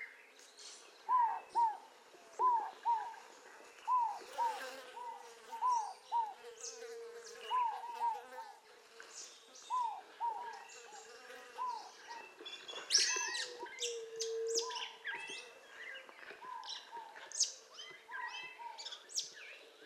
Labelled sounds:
Inca Dove (Columbina inca)